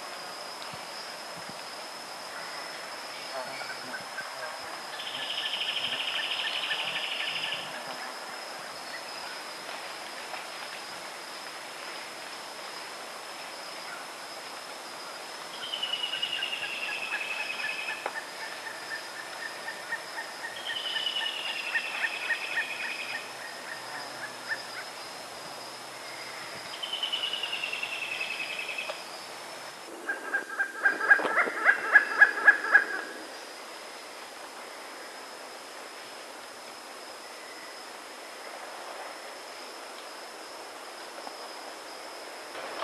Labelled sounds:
White-collared Kite (Leptodon forbesi)
- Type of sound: song